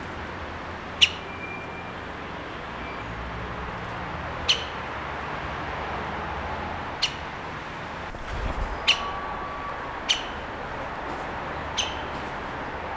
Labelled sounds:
Syrian Woodpecker (Dendrocopos syriacus)
- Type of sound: call
- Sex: male
- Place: Białystok, Białystok, podlaskie, Poland
- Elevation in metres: 150
- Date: 2016-10-14 15:00
- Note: Cut in 3, 8 sec